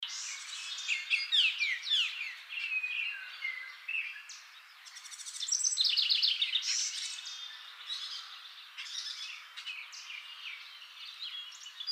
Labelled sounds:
Bullock's Oriole (Icterus bullockii)
- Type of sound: call, song
- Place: Crow Valley Campground, Pawnee Grasslands, CO, United States
- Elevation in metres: 1500
- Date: 2014-06-04 05:41
- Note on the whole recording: at least three birds involved in the vocalizing, not sure of social context